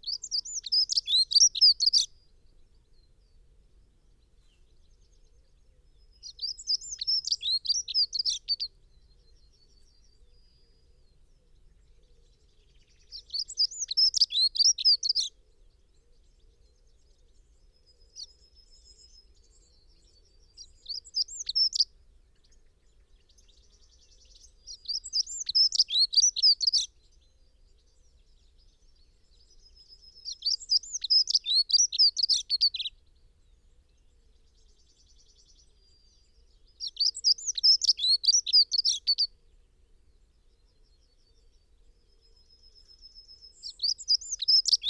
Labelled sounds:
Dunnock (Prunella modularis)
- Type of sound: song